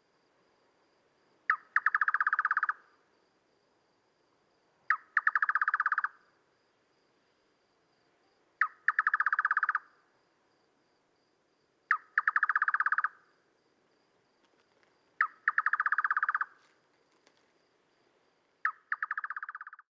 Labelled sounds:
Madagascar Nightjar (Caprimulgus madagascariensis)
- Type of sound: song